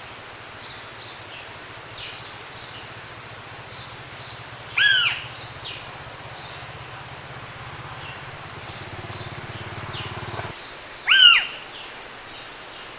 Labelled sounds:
Blue-winged Pitta (Pitta moluccensis)